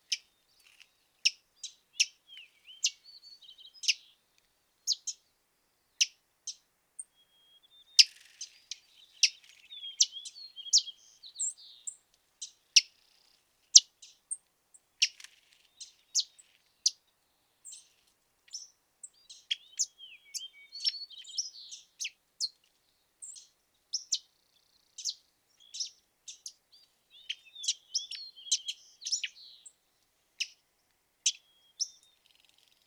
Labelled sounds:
Slate-colored Fox Sparrow (Passerella schistacea)
- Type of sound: call